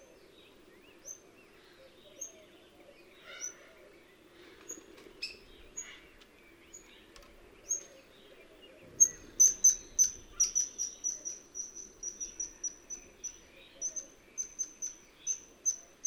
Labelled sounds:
Blue-throated Mountaingem (Lampornis clemenciae)
- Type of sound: call